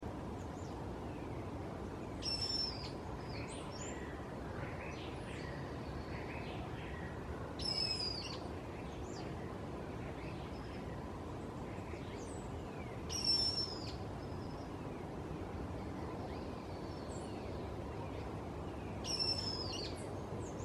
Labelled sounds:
White-rumped Hawk (Parabuteo leucorrhous)
- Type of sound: call
- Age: adult
- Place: Quebrada Rumipamba Quito, Pichincha, Ecuador
- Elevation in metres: 3200
- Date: 2017-08-21 10:46